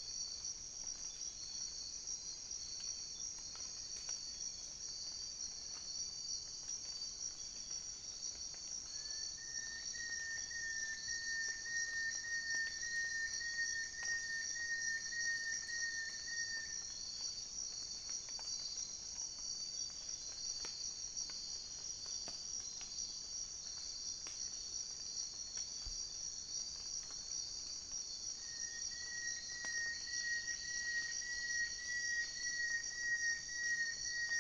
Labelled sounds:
Black-throated Antshrike (Frederickena viridis)
- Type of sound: song